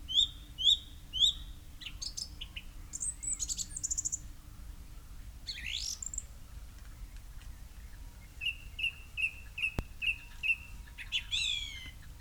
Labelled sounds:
Song Thrush (Turdus philomelos)
- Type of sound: song